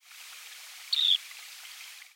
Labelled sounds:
Dunlin (Calidris alpina)
- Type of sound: call
- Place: Arrondissement de Narbonne (near Gruissan), Aude, Occitanie, France
- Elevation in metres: 0
- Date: 2021-08-02 04:30